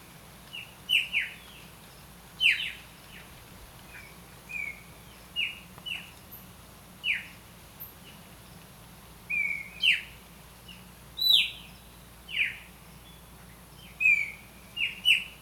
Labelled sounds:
Chopi Blackbird (Gnorimopsar chopi)